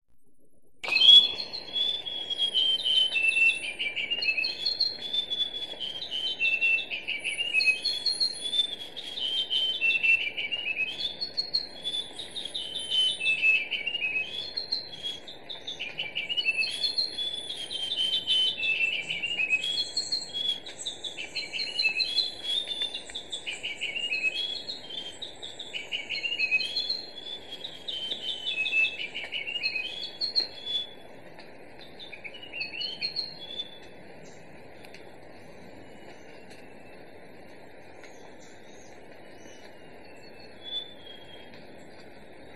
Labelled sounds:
Russet-crowned Warbler (Myiothlypis coronata)
- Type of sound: song
- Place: Bellavista, Pichincha, Ecuador
- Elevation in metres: 2300
- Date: 2013-03-13 06:30